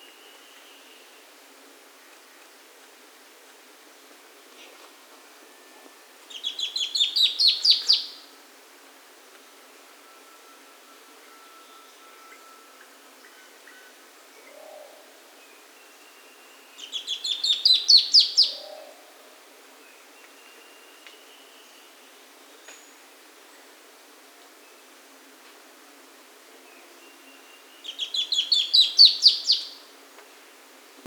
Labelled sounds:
Black-throated Antbird (Myrmophylax atrothorax)
- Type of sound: song